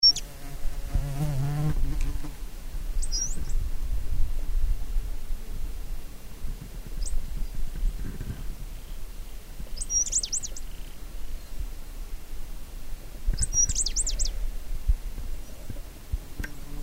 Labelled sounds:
Red-collared Myzomela (Myzomela rosenbergii)
- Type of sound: song
- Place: Lake Habbema, Snow Mountains, Papua, Indonesia
- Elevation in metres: 3390
- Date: 2008-08-09